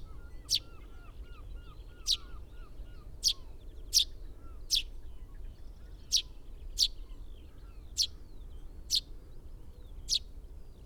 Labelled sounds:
Eurasian Tree Sparrow (Passer montanus)
- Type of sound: call